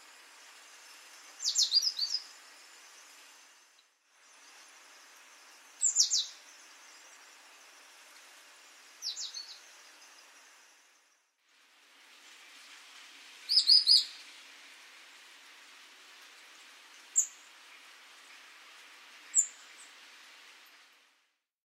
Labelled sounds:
Great Tit (Parus major)